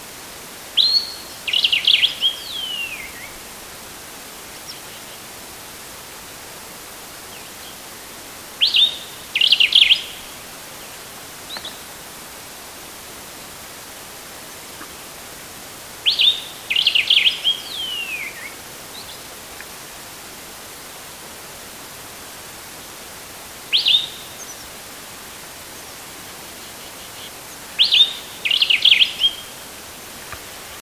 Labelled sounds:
Sombre Greenbul (Andropadus importunus)
- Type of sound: song
- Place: Graaff-Reinet, Western District, Eastern Cape, South Africa
- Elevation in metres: 850
- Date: 2018-06-03 10:30